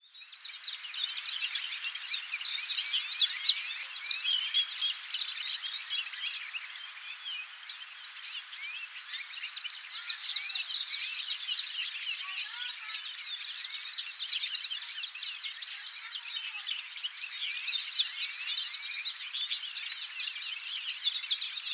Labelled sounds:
Atlantic Canary (Serinus canaria)
- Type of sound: song
- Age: adult
- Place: Tenerife (near Erjos), Santa Cruz de Tenerife, Canarias, Spain
- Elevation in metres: 1000
- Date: 2019-11-08 11:00
- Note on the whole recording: around 20 birds in the area of the village